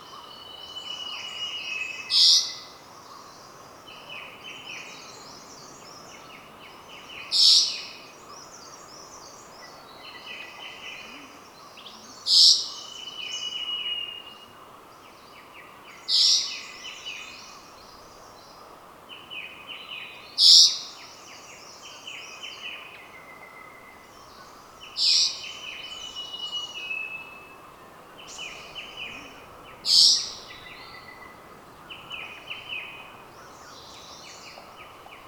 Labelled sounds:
Blue Whistling Thrush (Myophonus caeruleus)
- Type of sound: call